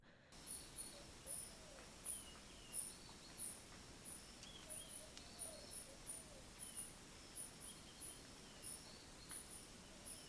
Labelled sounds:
Dusky Bush Tanager (Chlorospingus semifuscus)
- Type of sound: call
- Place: Nariño, Ricaurte, Reserva Natural La Planada, Al sur de Ricaurte, Colombia
- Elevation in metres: 1800
- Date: 1992-06-04